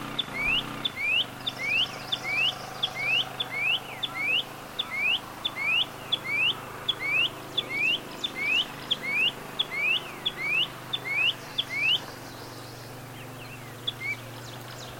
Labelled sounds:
Przevalski's Nuthatch (Sitta przewalskii)
- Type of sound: song
- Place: Baxi Forest, Sichuan Sheng, China
- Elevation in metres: 3000
- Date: 2015-06-01 08:30